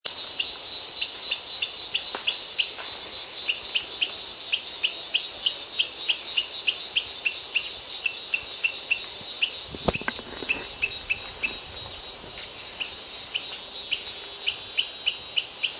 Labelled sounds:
Eared Pygmy Tyrant (Myiornis auricularis)
- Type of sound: call
- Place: Tijuca National Park - RJ, Brazil
- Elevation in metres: 850
- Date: 2006-12-27 09:30